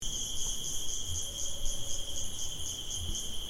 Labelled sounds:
Red-headed Barbet (Eubucco bourcierii)
- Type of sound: song
- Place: Andes, Heliconia, Antioquia, Colombia
- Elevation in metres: 1900
- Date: 2017-07-02 08:30
- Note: Male heard on forest interior, near a trail. Recording distance was maybe 30 meters